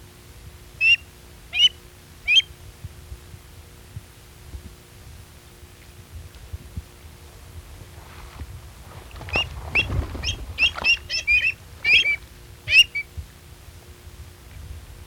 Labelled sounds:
Andean Avocet (Recurvirostra andina)
- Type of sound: call
- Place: Jujuy: 6 km S Laguna de Pozuelos, Argentina
- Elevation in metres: 3680
- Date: 2009-03-22 09:00
- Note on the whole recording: Tape ref. B 436-446, 474-480, 519-520